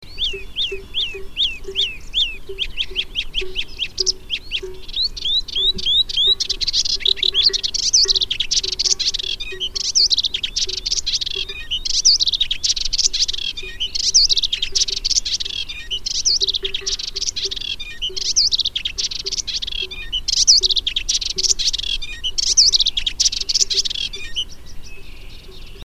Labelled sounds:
Melodious Warbler (Hippolais polyglotta)
- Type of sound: song
- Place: F65 - AGOS-VIDALOS, Le Pibeste, France
- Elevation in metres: 300
- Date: 2009-06-05